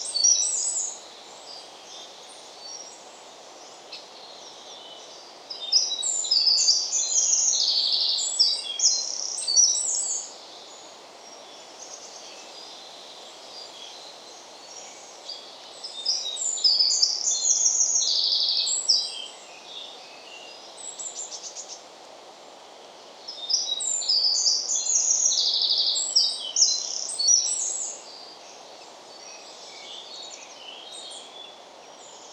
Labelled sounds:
Eurasian Wren (Troglodytes troglodytes)
- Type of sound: song